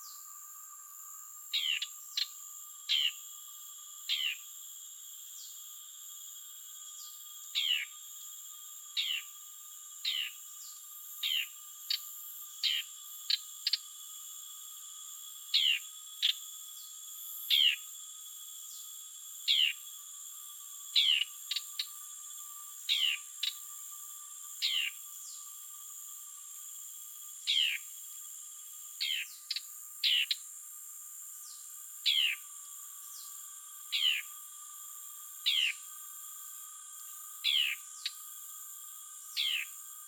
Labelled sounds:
Moustached Wren (Pheugopedius genibarbis)
- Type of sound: call